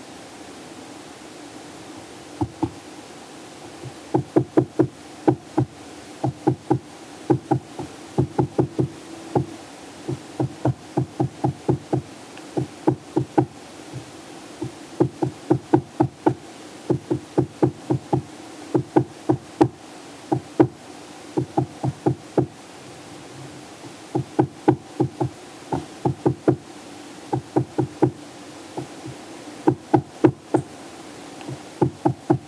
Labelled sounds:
Black Woodpecker (Dryocopus martius)
- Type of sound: drumming